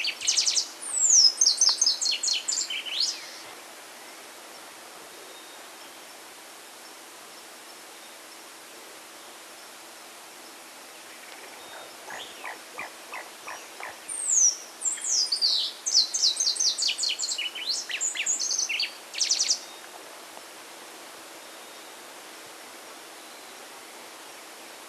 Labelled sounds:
Shiny Cowbird (Molothrus bonariensis)